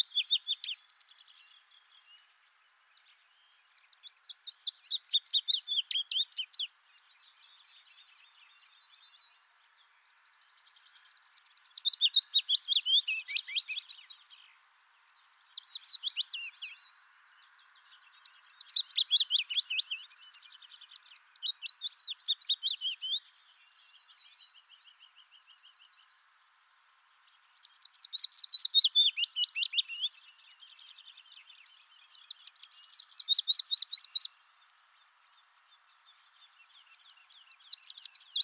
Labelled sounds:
Willow Warbler (Phylloscopus trochilus)
- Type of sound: song